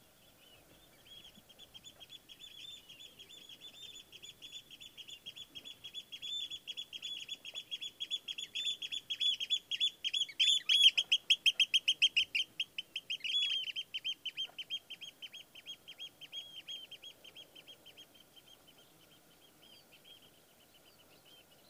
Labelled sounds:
Eurasian Oystercatcher (Haematopus ostralegus)
- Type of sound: flight call
- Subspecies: ostralegus
- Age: adult
- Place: Benschop, Oudewater, Utrecht, Netherlands
- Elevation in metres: 0
- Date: 2020-07-12 17:30